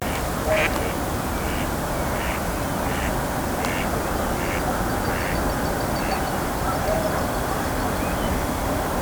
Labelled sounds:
Mallard (Anas platyrhynchos)
- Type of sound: flight call, som do bater das asas. - sound of beating of wings
- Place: Cabanas de Tavira (near Cabanas), Tavira, Faro, Portugal
- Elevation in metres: 0
- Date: 2018-11-09 18:07